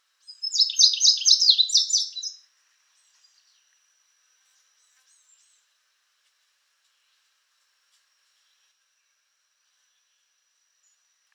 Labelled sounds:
Indigo Bunting (Passerina cyanea)
- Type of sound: song